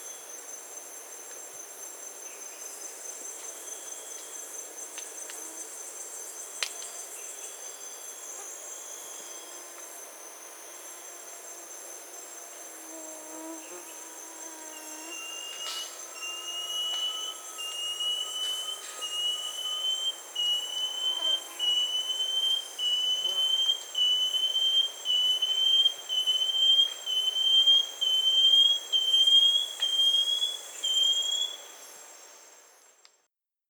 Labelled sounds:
Banded Antbird (Dichrozona cincta)
- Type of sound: song